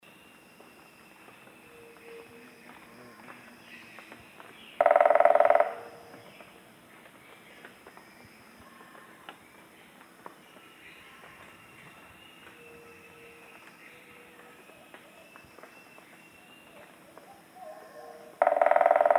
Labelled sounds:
Chestnut Woodpecker (Celeus elegans)
- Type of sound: call, drumming
- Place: Rio Chandless, Parque Estadual Chandless, Manoel Urbano, Acre, Brazil
- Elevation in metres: 180
- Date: 2008-02-16 6:25
- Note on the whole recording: DCB 601-5